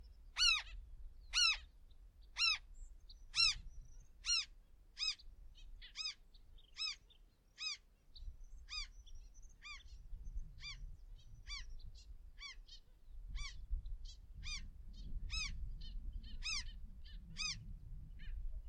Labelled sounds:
Large-billed Tern (Phaetusa simplex)
- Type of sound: flight call
- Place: Bancos del caraballo, Argentina
- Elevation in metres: 0
- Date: 2020-12-27 06:30